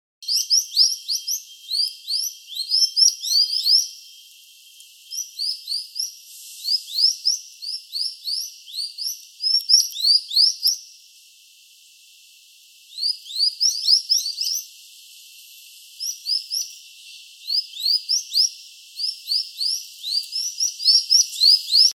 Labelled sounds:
Scarlet Minivet (Pericrocotus speciosus)
- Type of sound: song
- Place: Shenzhen, Guangdong, China
- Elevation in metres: 130
- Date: 2022-07-26 15:17
- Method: in the hand